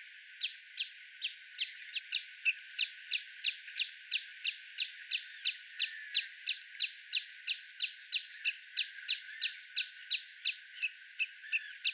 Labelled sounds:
Wood Sandpiper (Tringa glareola)
- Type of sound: alarm call